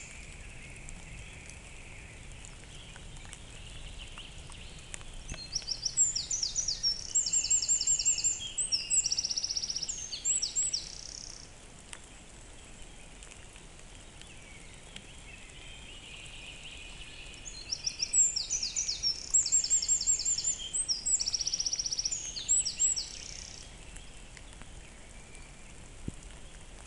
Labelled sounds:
Eurasian Wren (Troglodytes troglodytes)
- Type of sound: Song A